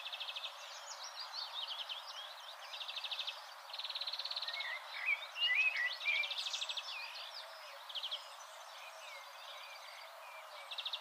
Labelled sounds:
Western Bonelli's Warbler (Phylloscopus bonelli)